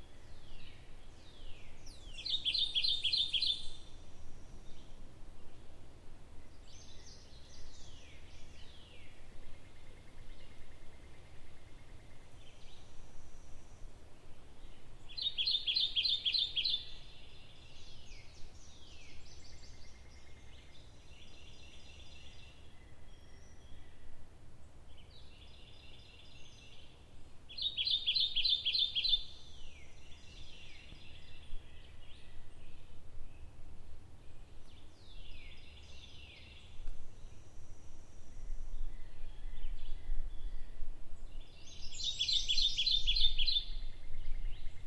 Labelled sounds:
Kentucky Warbler (Geothlypis formosa)
- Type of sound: song